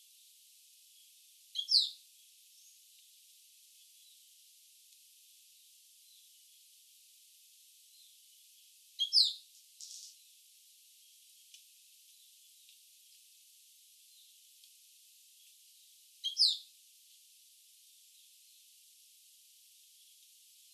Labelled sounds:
Striolated Manakin (Machaeropterus striolatus)
- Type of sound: song
- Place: Copalinga Lodge, Zamora-Chinchipe, Ecuador
- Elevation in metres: 1200
- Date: 2015-01-02 09:30